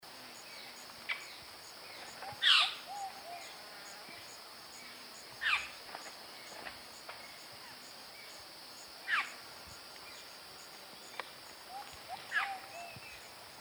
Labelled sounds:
Plush-crested Jay (Cyanocorax chrysops)
- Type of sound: begging call, call
- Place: Rio São Tomé, Parque Nacional do Juruena, Apiacás, Mato Grosso, Brazil
- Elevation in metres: 156
- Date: 2008-03-06 10:30
- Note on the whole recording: DCB 614-1, adults near the nest and nestlings